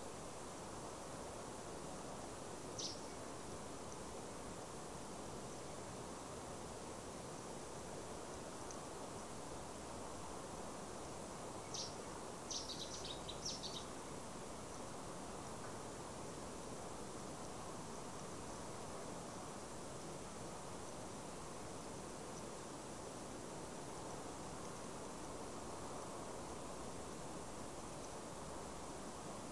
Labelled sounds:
Cetti's Warbler (Cettia cetti)
- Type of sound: song